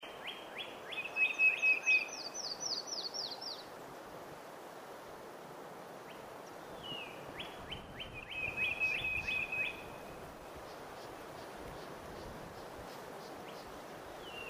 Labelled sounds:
Tufted Titmouse (Baeolophus bicolor)
- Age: adult
- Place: St. Marks NWR, Wakulla County, Florida, United States
- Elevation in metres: 0
- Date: 2021-03-20 13:32